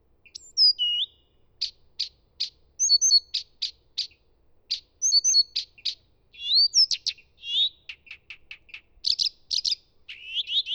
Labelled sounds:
Blyth's Reed Warbler (Acrocephalus dumetorum)
- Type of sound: song